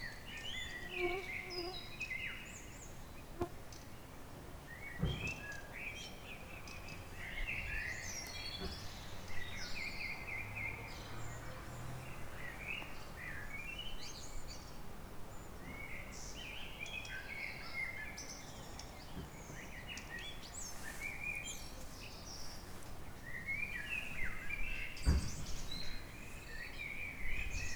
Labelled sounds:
Common Blackbird (Turdus merula)
- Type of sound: song